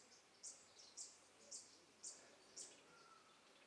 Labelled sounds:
Sparkling Violetear (Colibri coruscans)
- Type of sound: call
- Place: Amantani (near Huillanopampa), Puno, Puno, Peru
- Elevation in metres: 4000
- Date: 2017-11-05 10:30